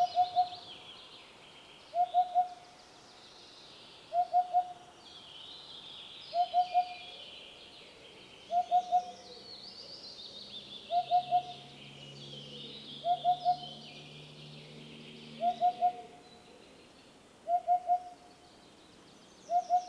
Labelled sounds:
Eurasian Hoopoe (Upupa epops)
- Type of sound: song